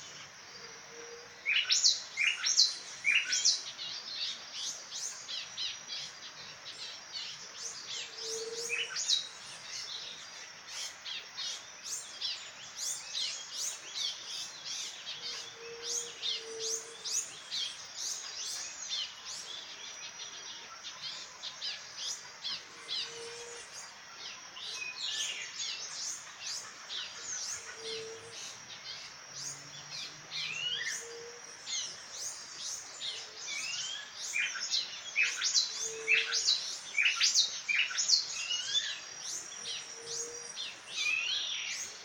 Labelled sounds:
Bay Wren (Cantorchilus nigricapillus)
- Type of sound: song